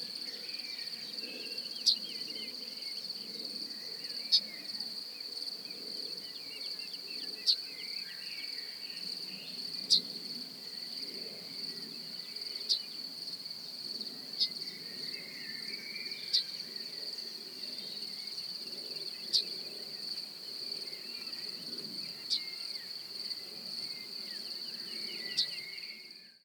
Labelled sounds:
Yellowhammer (Emberiza citrinella)
- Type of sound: call